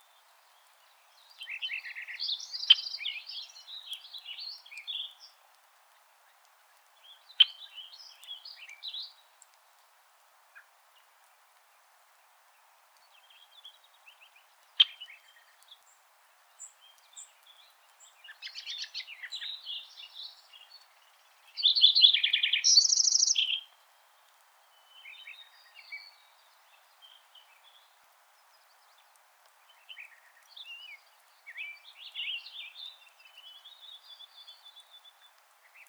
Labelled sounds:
Lincoln's Sparrow (Melospiza lincolnii)
- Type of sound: song